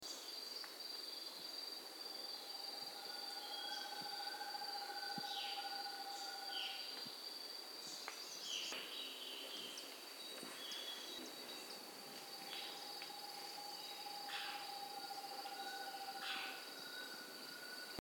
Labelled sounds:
Foothill Screech Owl (Megascops roraimae)
- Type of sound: song
- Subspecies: napensis
- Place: Atalaya, Ucayali Region, Peru
- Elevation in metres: 1100
- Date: 2013-09-25 17:04
- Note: Second song is slightly weird, sounds more like a hiss than a trill. Have another (crappy) recording whith same hiss. Hmm...I need headphones to hear the bird, speaker of my PC can't handle :) High-pass filtered 300Hz, volume up, intervals shortened, coordinates exact